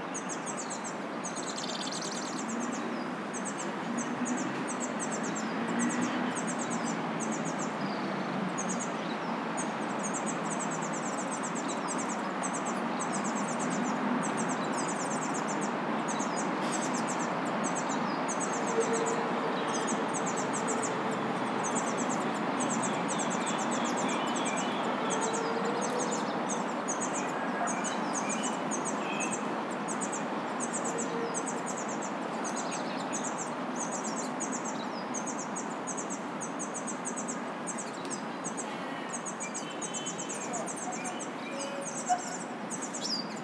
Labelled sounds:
Black-chinned Siskin (Spinus barbatus)
- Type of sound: begging call
- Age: juvenile
- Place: Parque forestal, Chile
- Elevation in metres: 550
- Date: 2022-10-17 15:06